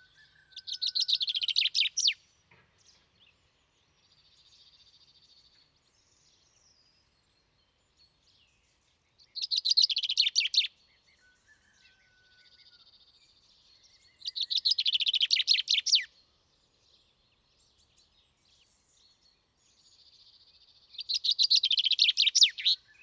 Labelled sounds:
Common Chaffinch (Fringilla coelebs)
- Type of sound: song